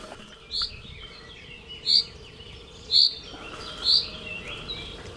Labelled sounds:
Common Chaffinch (Fringilla coelebs)
- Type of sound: call
- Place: Arrondissement de Reims (near Val-de-Vesle), Marne, Grand Est, France
- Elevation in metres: 90
- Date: 2022-05-22 10:30
- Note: Rain call